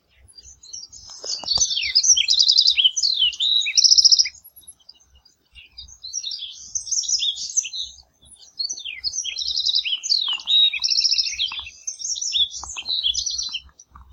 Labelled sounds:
House Wren (Troglodytes aedon)
- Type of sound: song
- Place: San Matías Tlalancaleca, Puebla, Mexico
- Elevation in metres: 2200
- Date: 2019-04-15 10:00
- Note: Little gray bird, singing and playing , just like a party with other companion over the tree